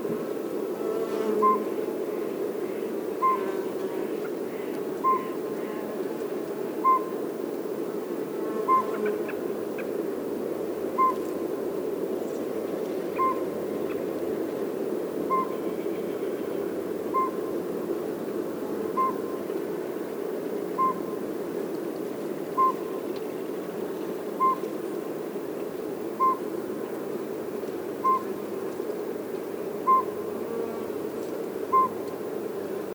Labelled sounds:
Northern Pygmy Owl (Glaucidium californicum)
- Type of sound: call